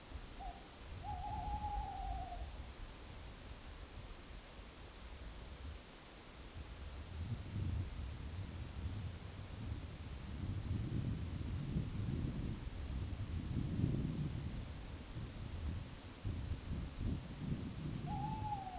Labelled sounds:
Tawny Owl (Strix aluco)